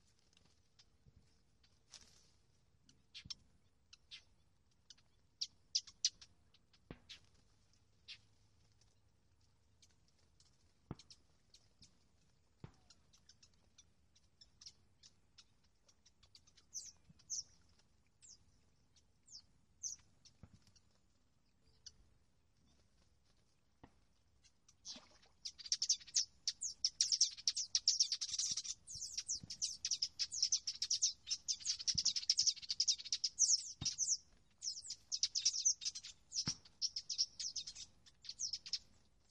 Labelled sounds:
Black-headed Weaver (Ploceus melanocephalus)